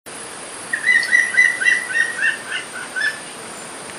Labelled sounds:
Cream-colored Woodpecker (Celeus flavus)
- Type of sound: song
- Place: Rio Claro region, Poconé, Mato Grosso, Brazil
- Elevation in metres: 120
- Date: 2017-10-16 16:55